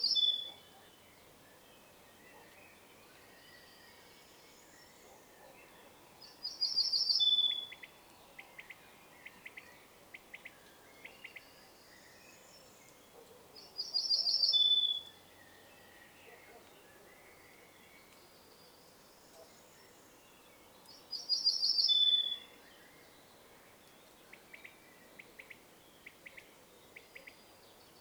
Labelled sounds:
Ortolan Bunting (Emberiza hortulana)
- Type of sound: song